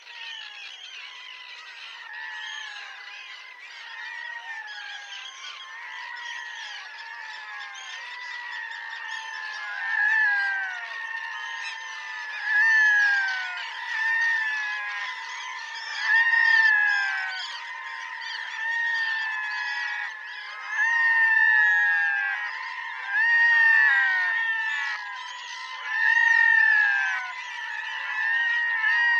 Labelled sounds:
Red-throated Loon (Gavia stellata)
- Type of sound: call, flight call, song
- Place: Lake Prestvannet, Tromsø, Troms, Norway
- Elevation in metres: 100
- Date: 2016-08-02 05:00
- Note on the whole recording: Clash of the giants! Several families of Loons using vocals to scare off the neighboring pairs, very load and powerful displays! Zoom H6 and Telinga stereo mic on tripod near the surface of the lake